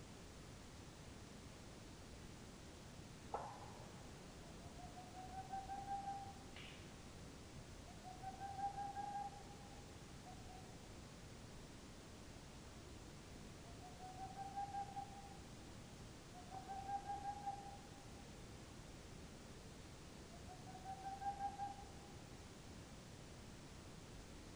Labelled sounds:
Boreal Owl (Aegolius funereus)
- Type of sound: song